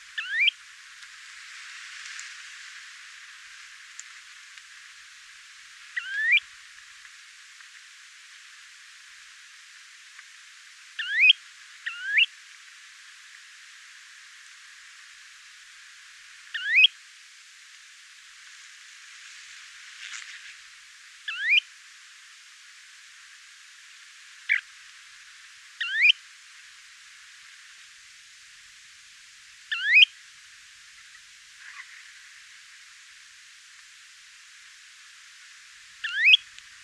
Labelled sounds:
Snowy Plover (Charadrius nivosus)
- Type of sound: call